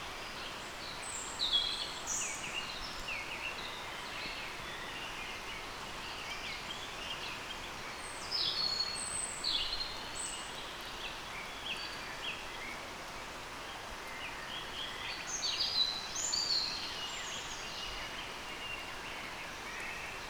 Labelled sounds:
European Robin (Erithacus rubecula)
- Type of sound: song